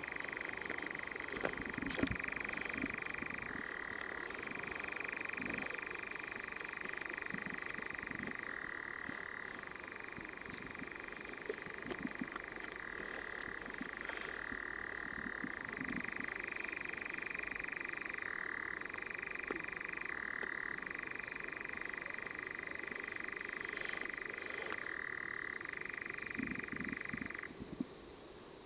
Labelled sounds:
European Nightjar (Caprimulgus europaeus)
- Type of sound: song